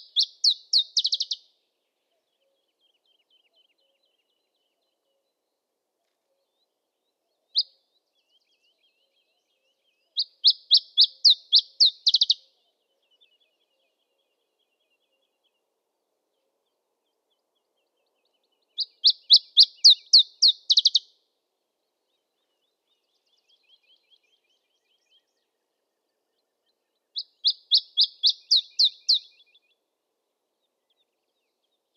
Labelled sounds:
Iberian Chiffchaff (Phylloscopus ibericus)
- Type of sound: song